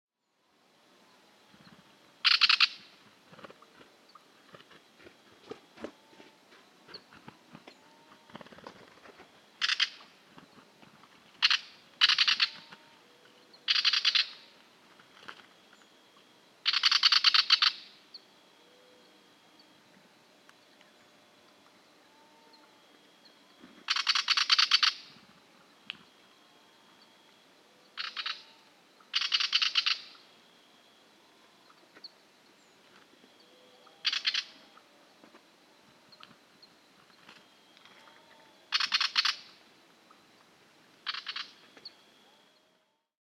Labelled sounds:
Willie Wagtail (Rhipidura leucophrys)
- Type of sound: call
- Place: White Cliffs, Central Darling Shire Council, New South Wales, Australia
- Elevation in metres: 160
- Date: 2020-08-24 18:30